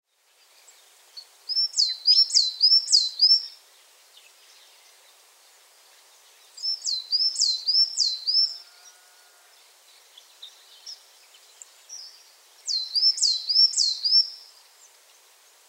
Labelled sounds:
Coal Tit (Periparus ater)
- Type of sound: call, song
- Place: Lümanda vald, Saaremaa, Estonia
- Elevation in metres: 0
- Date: 2017-07-15 07:36
- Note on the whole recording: Several song variations. In the middle part a prominent Jay. Recorded from webcam Beaver (Kobras), Lümanda vald, Saaremaa, Estonia